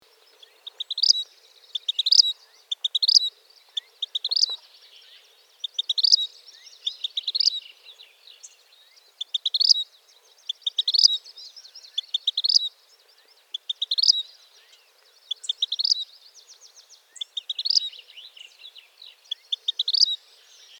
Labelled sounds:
Vermilion Flycatcher (Pyrocephalus obscurus)
- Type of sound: song
- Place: Oro Blanco Mine, Santa Cruz Co., Arizona, United States
- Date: 2009-05-22 05:10